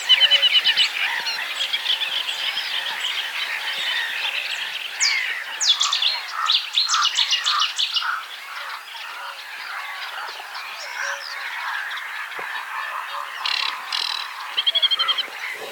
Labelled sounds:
Aquatic Warbler (Acrocephalus paludicola)